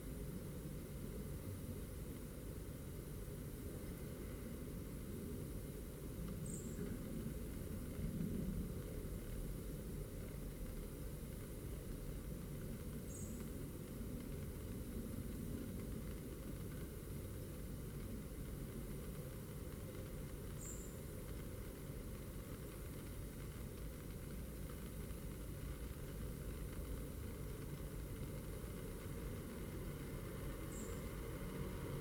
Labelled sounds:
Common Blackbird (Turdus merula)